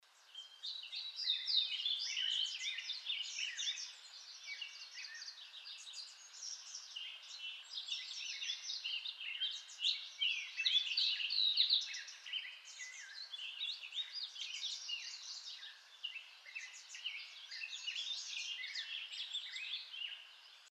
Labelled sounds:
Slate-colored Fox Sparrow (Passerella schistacea)
- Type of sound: song
- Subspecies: canescens
- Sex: male
- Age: adult
- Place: Kingston Canyon, Toiyabe Range, Nevada, United States
- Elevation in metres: 2100
- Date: 2018-06-06 05:20
- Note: individual no 3 recorded on this date; brief, poor; based on call notes of others, birds here are not part of canescens, but in schistacea/swarthi direction